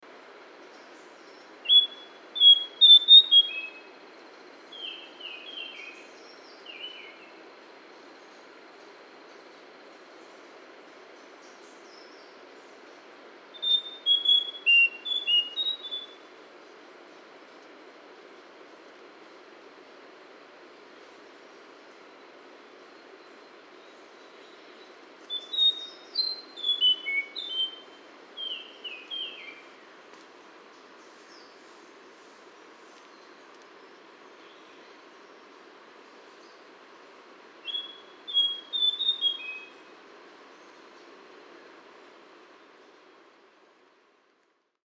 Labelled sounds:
Lesser Ground Robin (Amalocichla incerta)
- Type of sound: song
- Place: Arfak Mountains, Vogelkop, Papua, Indonesia
- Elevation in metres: 1400
- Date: 2014-12-24 07:22